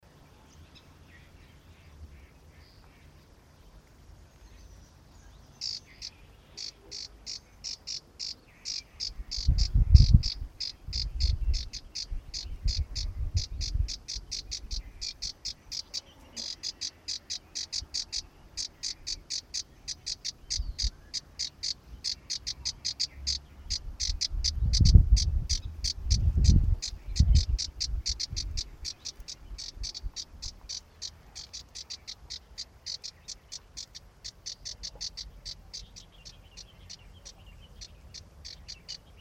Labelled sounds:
Aberrant Bush Warbler (Horornis flavolivaceus)
- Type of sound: call
- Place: Chaafi, Nainital, Uttarakhand, India
- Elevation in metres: 1300
- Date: 2016-12-01 08:33